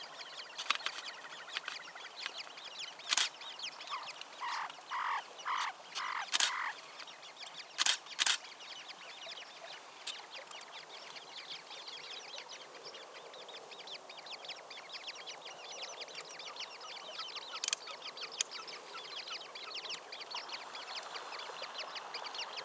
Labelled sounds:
Horned Grebe (Podiceps auritus)
- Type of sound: begging call, call
- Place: Reykhólar, Westfjords Region, Iceland
- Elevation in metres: 10
- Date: 2018-07-18 23:00